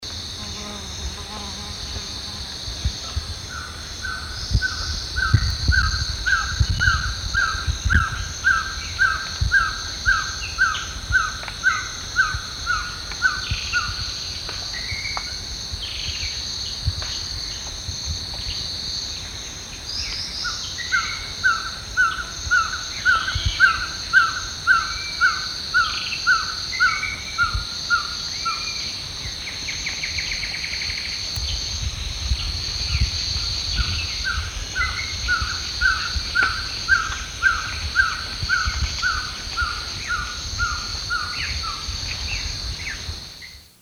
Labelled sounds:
Amazonian Trogon (Trogon ramonianus)
- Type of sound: song
- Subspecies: crissalis
- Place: Orellana: 'Maxus' road km 37 (27 km SSE Pompeya), Ecuador
- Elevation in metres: 250
- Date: 1994-07-12